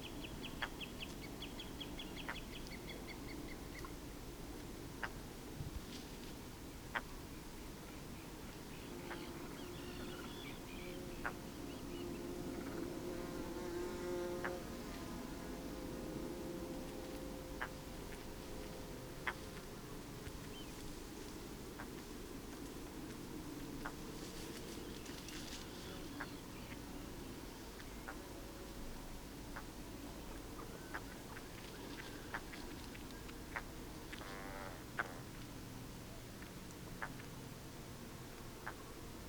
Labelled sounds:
Willow Ptarmigan (Lagopus lagopus)